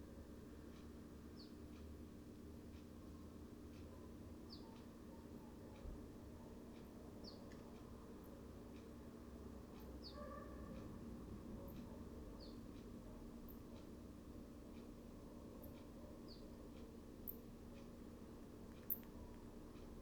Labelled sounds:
Ortolan Bunting (Emberiza hortulana)
- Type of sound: flight call
- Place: Leno, Provincia di Brescia, Lombardia, Italy
- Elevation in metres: 70
- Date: 2023-09-17 03:30